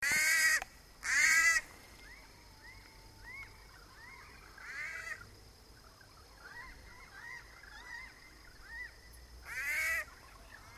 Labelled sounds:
Cuban Palm Crow (Corvus minutus)
- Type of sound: call
- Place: 3km south of Najasa, Camaguey, Cuba
- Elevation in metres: 123
- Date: 2010-12-08 17:45
- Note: calls in flight